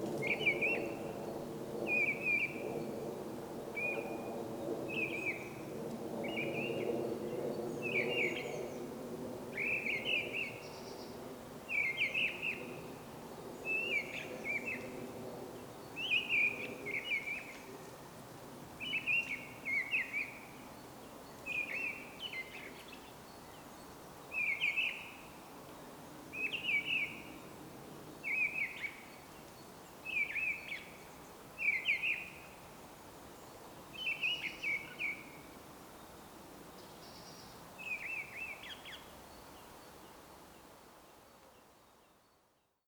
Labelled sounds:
Mistle Thrush (Turdus viscivorus)
- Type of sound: song